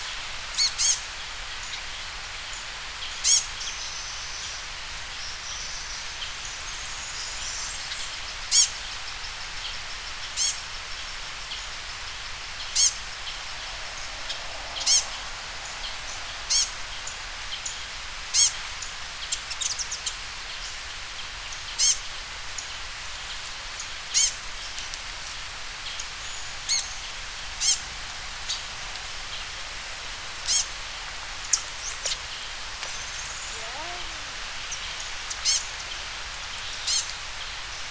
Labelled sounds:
Rufous-headed Tanager (Hemithraupis ruficapilla)
- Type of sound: call
- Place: Ubatuba - Pica Pau area, Sao Paulo, Brazil
- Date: 2004-07-25 10:00
- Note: ID certainty 100%. (Archiv. tape 324 side A track 30 seq. A)